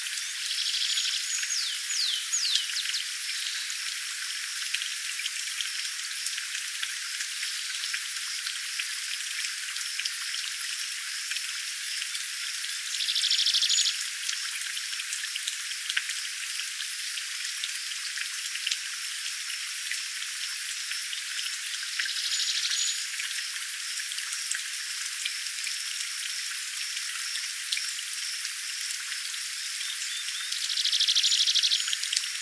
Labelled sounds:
Cinnamon Bracken Warbler (Bradypterus cinnamomeus)
- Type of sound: song
- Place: Rock wall, Chita Forest, southern Udzungwa Scarp (btw Funo and Suni camps), Tanzania
- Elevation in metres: 1348
- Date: 2019-07-09 12:36